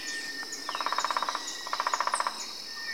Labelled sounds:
Rufous-breasted Piculet (Picumnus rufiventris)
- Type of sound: drumming
- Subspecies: grandis
- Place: Ramal do Noca, Rio Branco, Acre, Brazil
- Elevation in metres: 200
- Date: 2018-08-03 08:00
- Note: Same bird as in XC431905